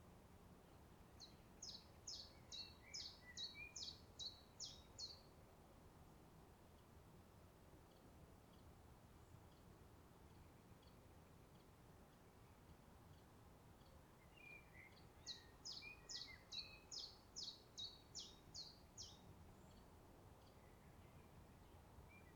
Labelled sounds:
Common Chiffchaff (Phylloscopus collybita)